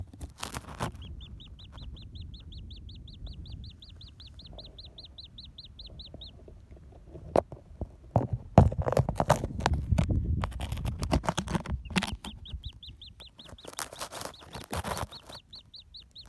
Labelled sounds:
Markham's Storm Petrel (Hydrobates markhami)
- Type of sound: call, hatchling or nestling, mimicry/imitation
- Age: nestling
- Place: Alto Hospicio, Iquique, Tarapacá, Chile
- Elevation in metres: 572
- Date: 2021-02-11 16:30